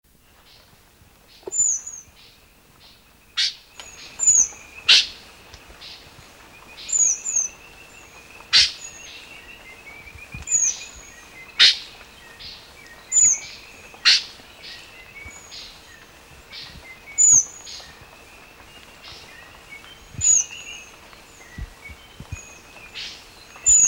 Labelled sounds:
Rufous Wren (Cinnycerthia unirufa)
- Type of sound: Call
- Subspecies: unibrunnea
- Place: Colombia Entre La Romelia y El Planchon (PNN Munchique), Charguayaco, Vereda La Romelia, Mpio El Tambo, Cauca, Colombia
- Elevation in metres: 2300
- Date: 2000-09-29 12:41